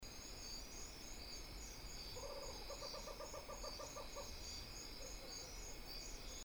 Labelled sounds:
Pacific Screech Owl (Megascops cooperi)
- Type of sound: song
- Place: El Jicarito, San Antonio de Oriente, Francisco Morazan, Honduras
- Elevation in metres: 850
- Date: 2015-09-08 21:00